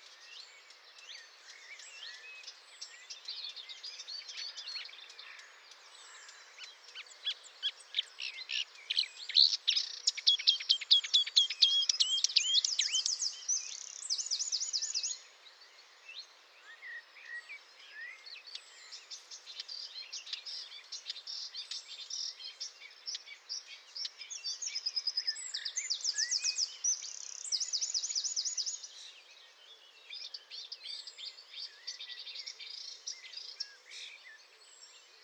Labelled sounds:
Marsh Warbler (Acrocephalus palustris)